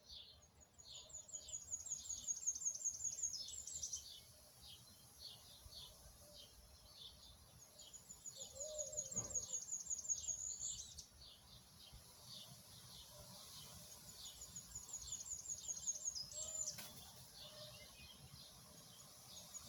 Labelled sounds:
Goldcrest (Regulus regulus)
- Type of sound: song